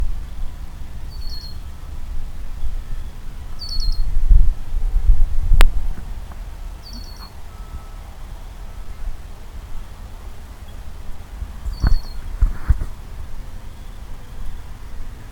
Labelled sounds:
Red-winged Blackbird (Agelaius phoeniceus)
- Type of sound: call
- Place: Michigan, Pte. Mouillee SGA, United States
- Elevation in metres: 200
- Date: 2008-04-03